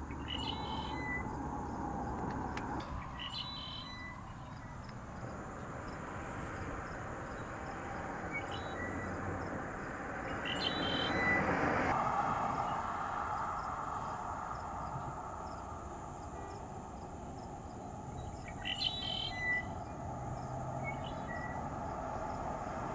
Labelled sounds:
Red-winged Blackbird (Agelaius phoeniceus)